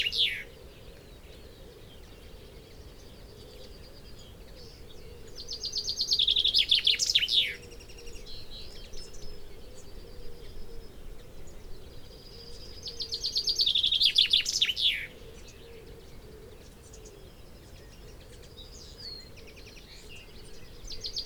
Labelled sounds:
Common Chaffinch (Fringilla coelebs)
- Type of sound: song
- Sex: male
- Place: Ryedale District (near Helperthorpe), North Yorkshire, England, United Kingdom
- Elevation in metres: 80
- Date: 2014-06-10 05:05
- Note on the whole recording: Chaffinch song soundscape ... not filtered ... binaural dummy head